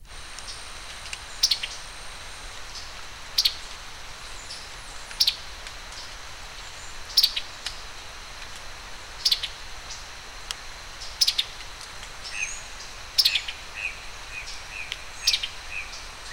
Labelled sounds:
Summer Tanager (Piranga rubra)